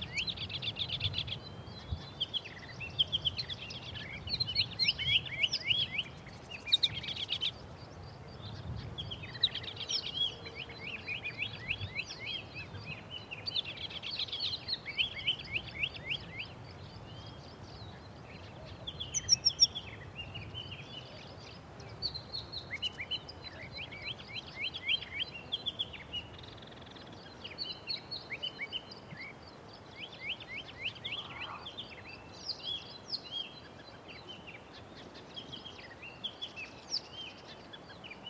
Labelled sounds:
Grey Tit (Melaniparus afer)
- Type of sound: song